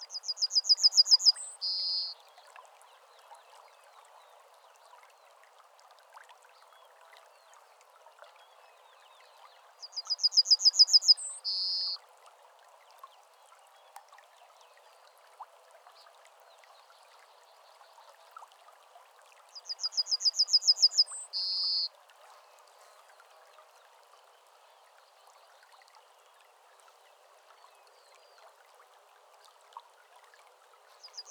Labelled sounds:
Pine Bunting (Emberiza leucocephalos)
- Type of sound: song